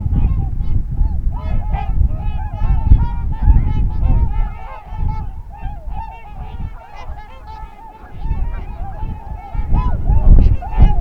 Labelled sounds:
Trumpeter Swan (Cygnus buccinator)
- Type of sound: call
- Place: Swift Dam Area, Pondera County, Montana, United States
- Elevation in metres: 1400
- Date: 2016-11-19 17:29